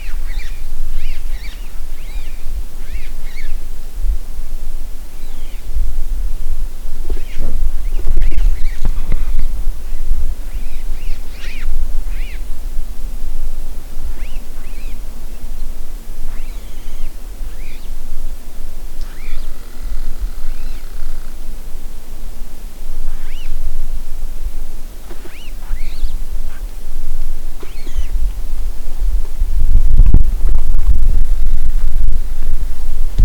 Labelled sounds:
Dwarf Jay (Cyanolyca nanus)
- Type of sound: call
- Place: La Cumbre, Cerro San Felipe, Oaxaca, Mexico
- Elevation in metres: 2700
- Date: 2007-05-29 11:30